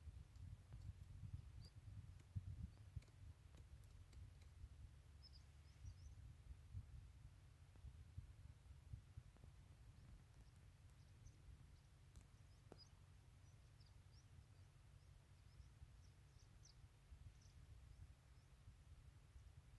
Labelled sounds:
Horned Lark (Eremophila alpestris)